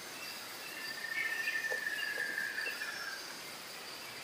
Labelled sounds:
Buff-throated Woodcreeper (Xiphorhynchus guttatus)
- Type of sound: song
- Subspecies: guttatoides
- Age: adult
- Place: Sinop, Mato Grosso, Estrada Clotilde, Brazil
- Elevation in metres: 380
- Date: 2022-09-20 17:47
- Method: in the hand